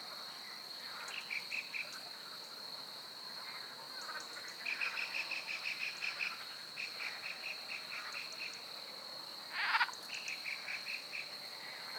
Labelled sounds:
White-throated Kingfisher (Halcyon smyrnensis)